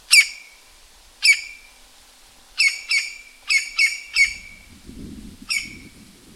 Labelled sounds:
Campo Flicker (Colaptes campestris)
- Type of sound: call
- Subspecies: campestris
- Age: adult
- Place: Rio Quartel, Linhares, Espírito Santo, Brazil
- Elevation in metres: 20
- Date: 2019-03-15 09:00